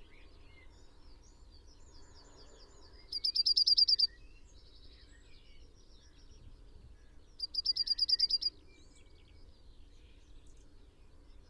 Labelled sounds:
Yellowhammer (Emberiza citrinella)
- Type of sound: call